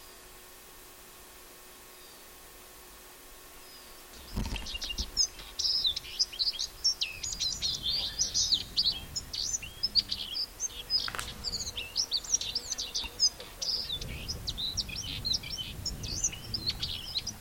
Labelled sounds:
Przevalski's Redstart (Phoenicurus alaschanicus)
- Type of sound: song
- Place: Haixi, Qinghai, China
- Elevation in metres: 3300
- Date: 2014-07-03 09:30